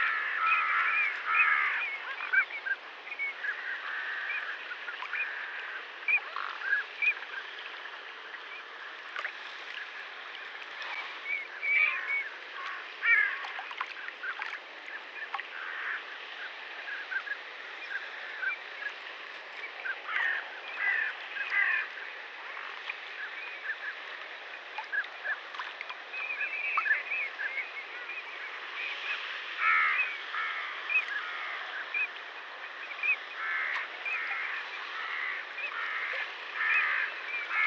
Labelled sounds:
Eurasian Teal (Anas crecca)
- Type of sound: call